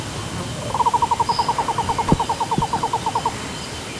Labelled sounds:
Great Blue Turaco (Corythaeola cristata)
- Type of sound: song
- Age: adult
- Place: Kakamega Forest Reserve, Kenya
- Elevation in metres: 1600
- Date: 2023-06-05 07:00